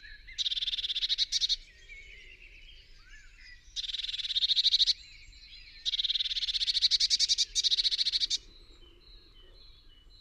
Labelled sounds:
Eurasian Blue Tit (Cyanistes caeruleus)